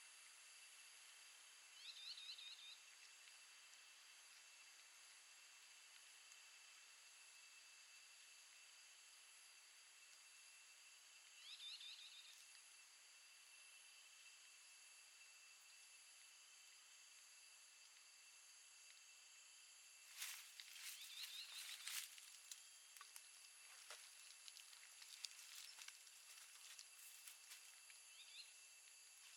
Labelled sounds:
Tawny-crowned Greenlet (Tunchiornis ochraceiceps)
- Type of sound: call
- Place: Refugio Bartola, El Castillo, Departamento de Río San Juan, Nicaragua
- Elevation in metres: 70
- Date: 2017-03-09 17:45